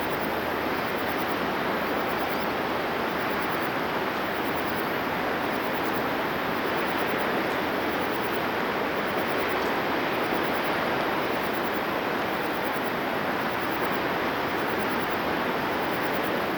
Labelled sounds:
Common Sandpiper (Actitis hypoleucos)